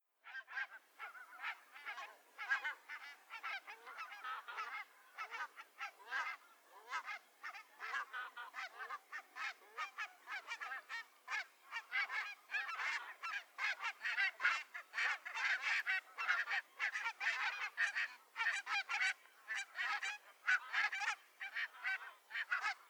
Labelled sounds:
Barnacle Goose (Branta leucopsis)
- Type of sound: call
- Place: Werkendam, Werkendam, Noord-Brabant, Netherlands
- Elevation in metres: 0
- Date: 2016-08-14 09:00